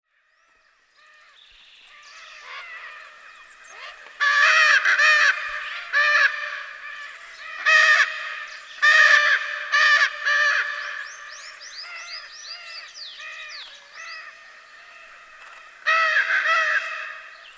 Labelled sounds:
Lear's Macaw (Anodorhynchus leari)
- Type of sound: canto
- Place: Estação Biológica de Canudos, Brazil
- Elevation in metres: 500
- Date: 2019-03-17 06:05